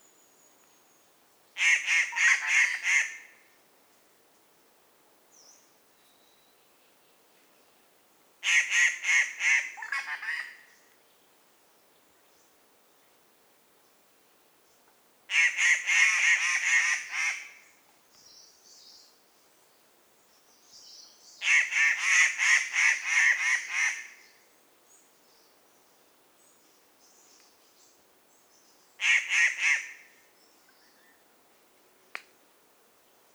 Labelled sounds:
Grey Treepie (Dendrocitta formosae)
- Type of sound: call
- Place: Doi Suthep-Pui NP, Thailand
- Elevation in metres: 1700
- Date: 2018-11-27 09:34